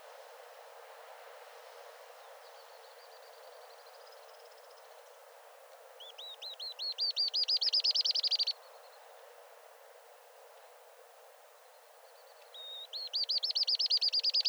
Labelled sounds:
Itatiaia Spinetail (Asthenes moreirae)
- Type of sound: song